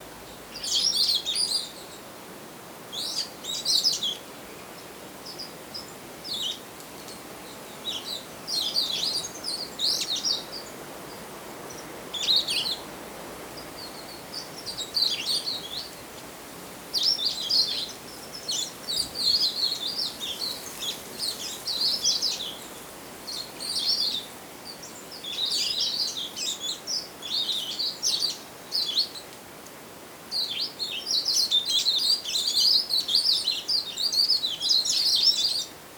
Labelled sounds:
Reunion Grey White-eye (Zosterops borbonicus)
- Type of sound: call
- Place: Saint-Denis, Saint Denis, France
- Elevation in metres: 1200
- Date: 2014-11-09 14:30